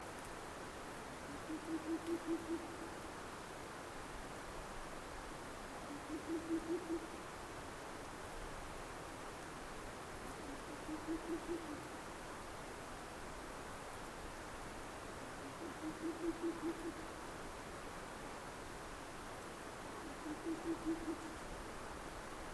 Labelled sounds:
Ural Owl (Strix uralensis)
- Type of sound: call
- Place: Ždiar - Kojšov, Slovakia
- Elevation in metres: 900
- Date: 2011-05-21